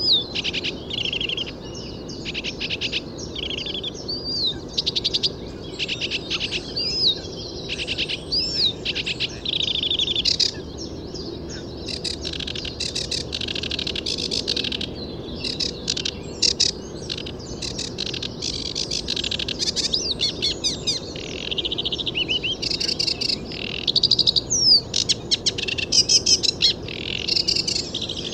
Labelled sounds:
Sedge Warbler (Acrocephalus schoenobaenus)
- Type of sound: song